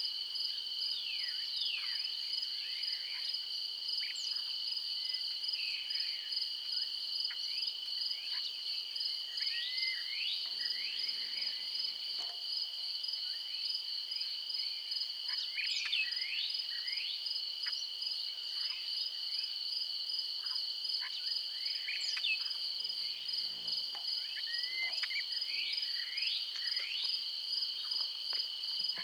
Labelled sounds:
Hooded Oriole (Icterus cucullatus)